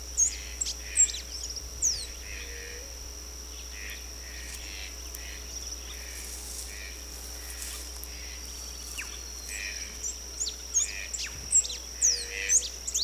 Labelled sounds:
Grey-throated Warbling Finch (Microspingus cabanisi)
- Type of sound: song